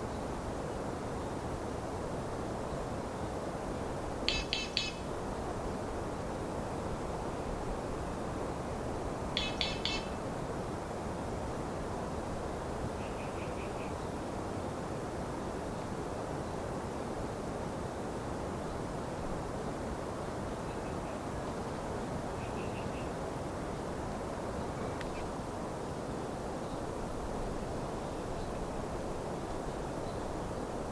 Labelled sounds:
Inca Jay (Cyanocorax yncas)